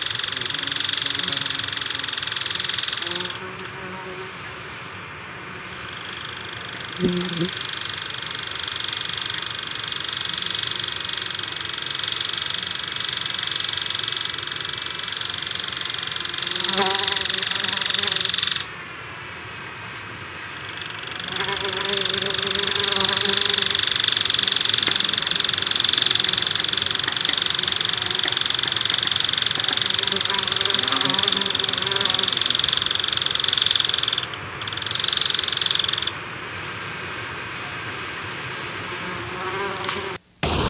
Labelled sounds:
Loja Tapaculo (Scytalopus androstictus)
- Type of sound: song